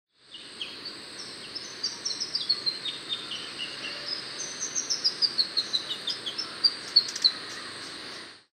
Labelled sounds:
Olive Sunbird (Cyanomitra olivacea)
- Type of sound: song
- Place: Amani nature reserve, Tanga, Tanzania
- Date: 2019-11-04 11:30